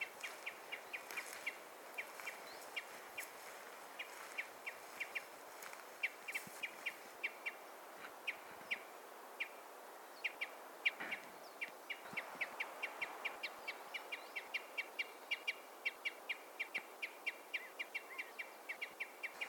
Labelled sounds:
Red Crossbill (Loxia curvirostra)
- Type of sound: call